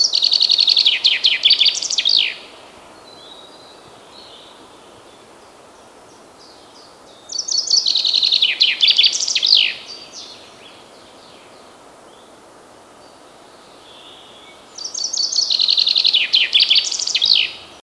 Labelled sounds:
Common Chaffinch (Fringilla coelebs)
- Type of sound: song